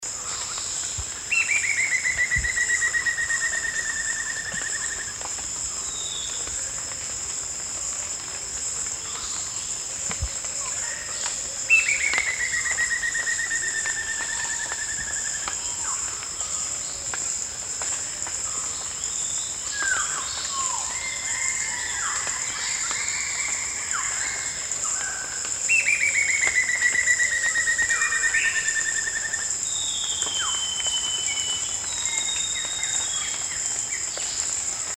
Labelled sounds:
Brown-headed Paradise Kingfisher (Tanysiptera danae)
- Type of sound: song
- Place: Varirata National Park, National Capital District, Papua New Guinea
- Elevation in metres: 750
- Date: 2006-12-30 06:45
- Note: Seen well. Ref.: NK (B 217-224)